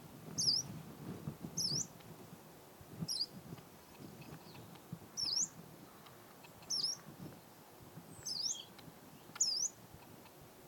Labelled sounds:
Yellow-browed Warbler (Phylloscopus inornatus)
- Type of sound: call, subsong
- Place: Arrondissement de Brest (near Ushant), Finistere, Brittany, France
- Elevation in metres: 30
- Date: 2021-10-12 09:00
- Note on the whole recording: bribes de chant et cris